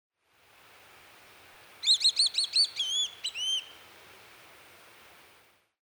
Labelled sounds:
Swallow-tailed Kite (Elanoides forficatus)
- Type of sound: flight call
- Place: River Lakes Conservation Area near Viera, Brevard Co, Florida, United States
- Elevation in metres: 0
- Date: 2014-03-08 08:25